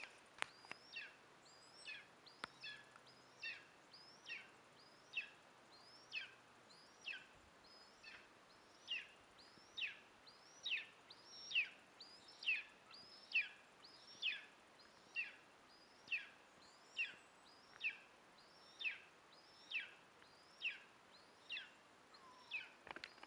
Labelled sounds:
Bonelli's Eagle (Aquila fasciata)
- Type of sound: call
- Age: juvenile
- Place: PN Arrábida, Serra da Arrabida, Portugal
- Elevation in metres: 40
- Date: 2023-07-29 10:30